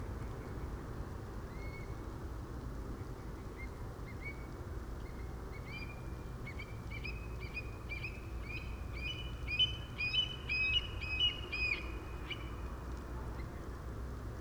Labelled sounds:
Eurasian Stone-curlew (Burhinus oedicnemus)
- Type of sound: nocturnal flight call
- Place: Saint-Junien, Haute-Vienne, Nouvelle-Aquitaine, France
- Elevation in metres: 220
- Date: 2022-03-31 05:38